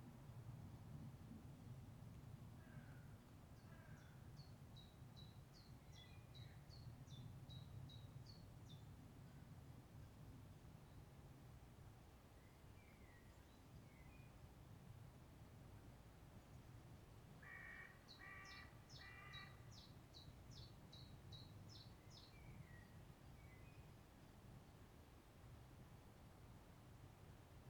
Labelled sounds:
Common Chiffchaff (Phylloscopus collybita)